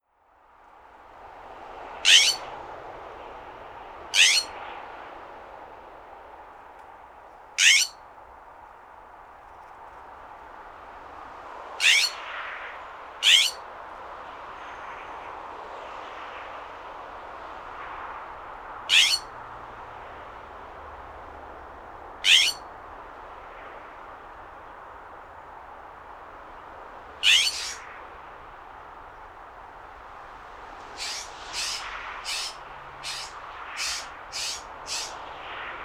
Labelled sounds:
California Scrub Jay (Aphelocoma californica)
- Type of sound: call
- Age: adult
- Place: Cuesta Canyon Park (near San Luis Obispo), San Luis Obispo County, California, United States
- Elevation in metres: 90
- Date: 2022-02-05 11:01
- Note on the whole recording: The zreek calls are at the begining, from two individuals, and the softer vrit calls at the end starting at 1:07.0 .(Sennheiser ME62 omni mic, 24 inch Roché parabola, Marantz PMD 661. This was recorded next to the freeway, so I edited out the lower frequency traffic sounds, pasted over some, and used equalization and noise reduction)